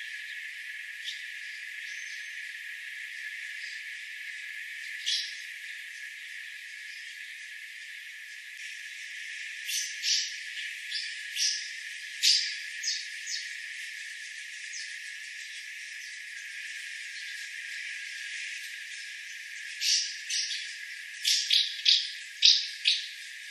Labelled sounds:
Common House Martin (Delichon urbicum)